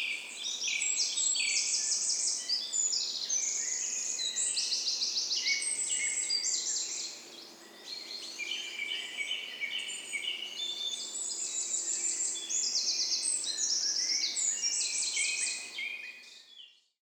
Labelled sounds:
Eurasian Wren (Troglodytes troglodytes)
- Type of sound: song